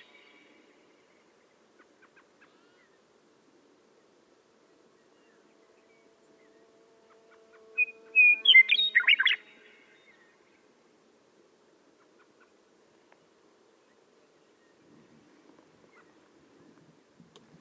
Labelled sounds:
Western Meadowlark (Sturnella neglecta)
- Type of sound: song